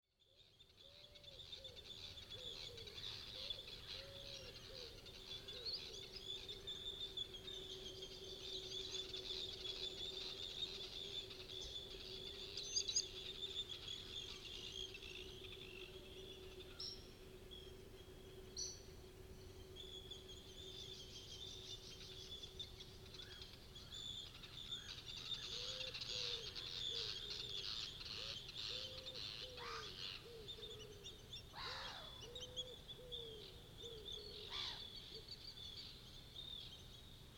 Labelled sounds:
Green Sandpiper (Tringa ochropus)
- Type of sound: call, flight call
- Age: adult
- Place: Robertsfors Ö, Robertsfors Municipality, Västerbottens län, Sweden
- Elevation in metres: 0
- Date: 2022-07-10 21:30
- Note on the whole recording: Binaural recording. High call and clipped flight call